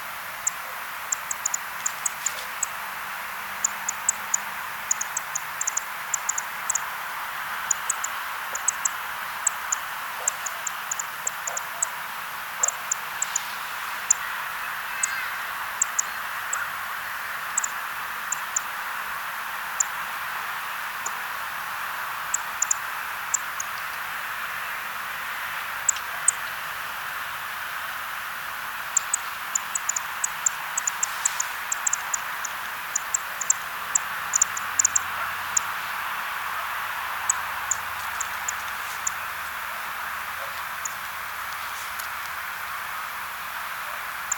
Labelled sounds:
Cirl Bunting (Emberiza cirlus)
- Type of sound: call
- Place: Tuzla, Tuzla Canton, Federation of Bosnia and Herzegovina, Bosnia Herzegovina
- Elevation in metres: 300
- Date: 2023-12-24 11:00